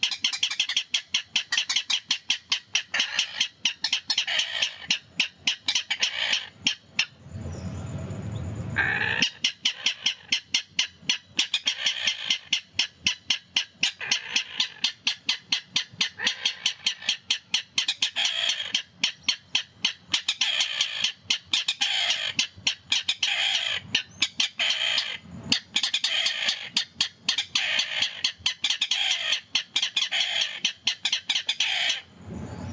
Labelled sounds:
Mangrove Rail (Rallus longirostris)
- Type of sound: song